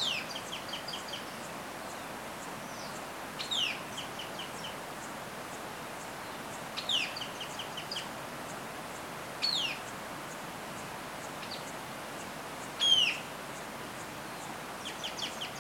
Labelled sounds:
White-capped Tanager (Sericossypha albocristata)
- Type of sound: call